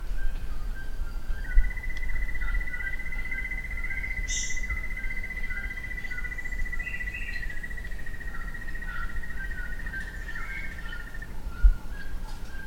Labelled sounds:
White-necked Puffbird (Notharchus hyperrhynchus)
- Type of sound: song
- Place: Tapirapé Aquirí National Forest, Brazil
- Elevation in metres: 220
- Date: 2021-08-11 08:00